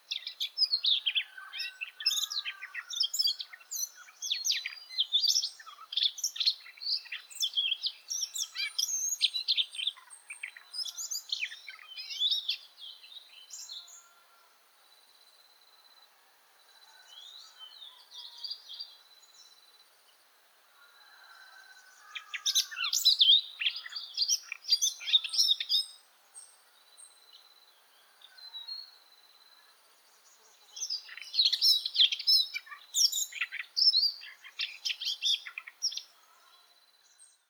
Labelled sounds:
Siberian Rubythroat (Calliope calliope)
- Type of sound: song